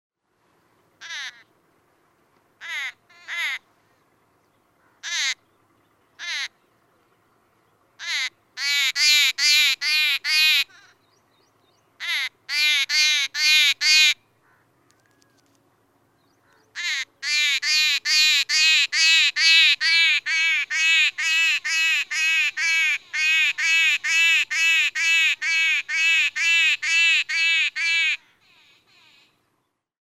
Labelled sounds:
Large Grey Babbler (Argya malcolmi)
- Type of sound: call
- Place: Bharatpur, Rajasthan, India
- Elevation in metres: 180
- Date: 2019-02-20 09:30